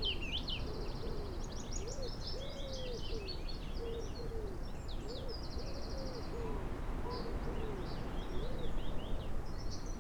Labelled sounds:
Willow Warbler (Phylloscopus trochilus)
- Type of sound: song